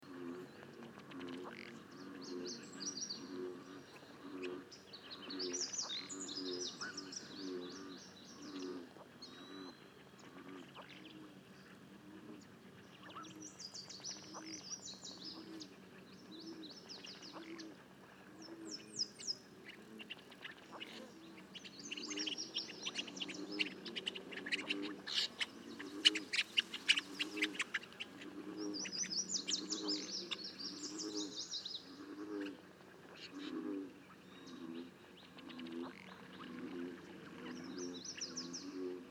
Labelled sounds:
Ruddy Duck (Oxyura jamaicensis)
- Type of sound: bubble display
- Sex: male
- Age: adult
- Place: Whitewater Draw WA, near McNeal, Cochise Co, Arizona, United States
- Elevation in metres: 1200
- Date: 2022-08-29 18:24
- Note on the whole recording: multiple males and females, about seven or eight birds, one or two more males than females, in view; I couldn't hear much, but the microphone was picking up bubble display calls--at least one male was almost always doing some head bobbing; recently flooded playa, all these birds having arrived in the last month and starting to breed, I presume for the second time this year; at least 50 displays, though most of them fairly faint or with much overlay of other species, perhaps some of the cleaner ones after 3:17; water levels went down fairly steadily, and the birds appeared to end up not breeding, as best determined in the following weeks